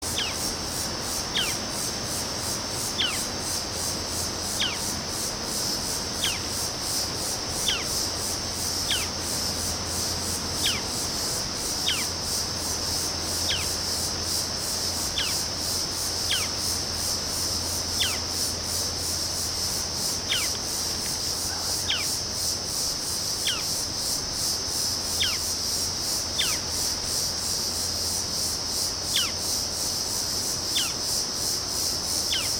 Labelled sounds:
Cherrie's Antwren (Myrmotherula cherriei)
- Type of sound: call
- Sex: female
- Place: vereda El Delirio, Orocue, Casanare, Colombia
- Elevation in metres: 130
- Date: 2012-02-13 12:30